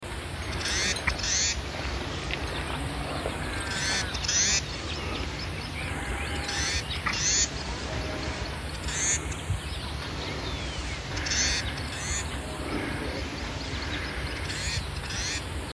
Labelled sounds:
Grey-backed Cisticola (Cisticola subruficapilla)
- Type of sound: call
- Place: Gravel road from Buffeljagrivier to Malgas, Western Cape, South Africa
- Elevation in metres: 67
- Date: 2003-09-21